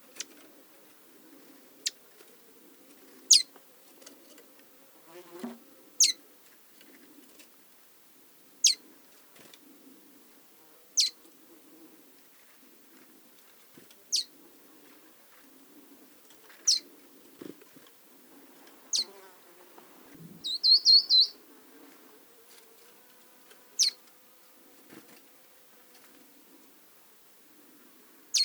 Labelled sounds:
Verdin (Auriparus flaviceps)